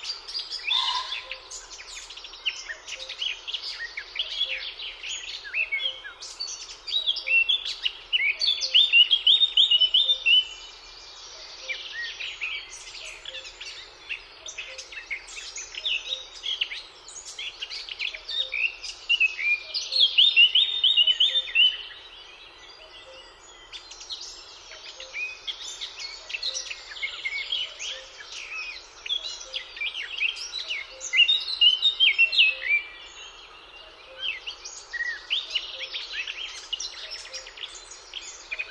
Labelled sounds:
Eurasian Blackcap (Sylvia atricapilla)
- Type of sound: song